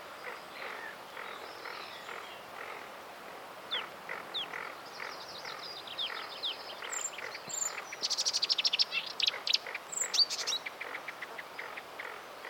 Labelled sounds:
Marsh Warbler (Acrocephalus palustris)
- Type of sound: song